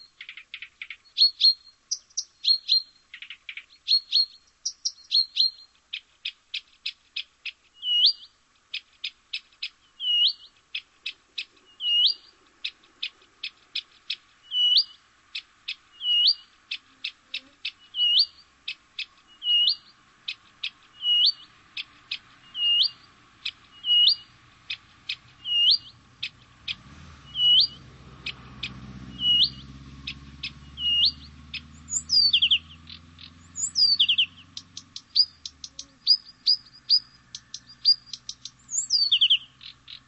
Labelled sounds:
Blyth's Reed Warbler (Acrocephalus dumetorum)
- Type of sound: song